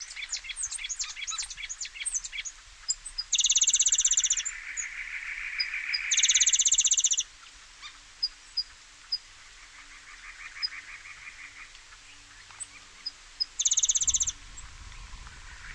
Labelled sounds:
Black-throated Sparrow (Amphispiza bilineata)
- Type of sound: song
- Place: Saguaro National Park, AZ, United States
- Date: 2007-02-19 06:50
- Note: ID certainty 100%. (Archiv. tape 500 side A track 394 seq. B)